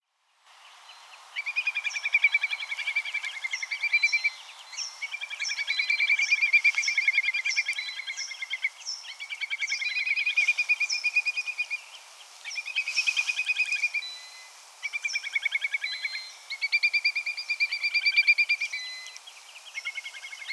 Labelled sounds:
Eurasian Whimbrel (Numenius phaeopus)
- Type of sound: song
- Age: adult
- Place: Övre Soppero, Kiruna Municipality, Norrbottens län, Sweden
- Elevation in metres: 380
- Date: 2021-05-31 18:30